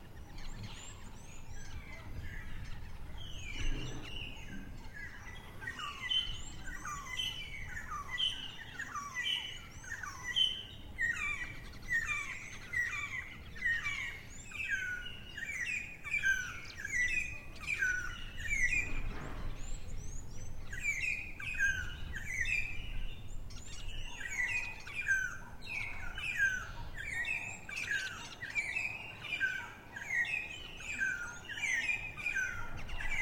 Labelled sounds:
Magpie Shrike (Urolestes melanoleucus)
- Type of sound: song